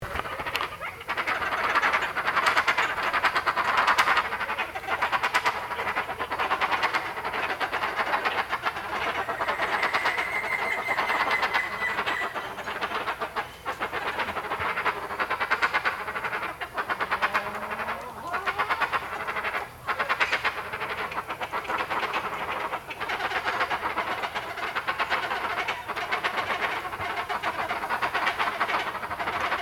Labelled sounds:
Chaco Chachalaca (Ortalis canicollis)
- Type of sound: call
- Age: adult
- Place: Aymara Lodge, Poconé, Mato Grosso, Brazil
- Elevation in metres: 130
- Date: 2023-09-17 06:00
- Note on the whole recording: Half a dozen individuals calling from tops of trees